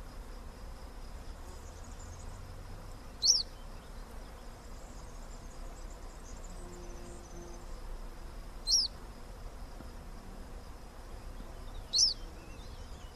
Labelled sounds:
Western Yellow Wagtail (Motacilla flava)
- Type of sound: call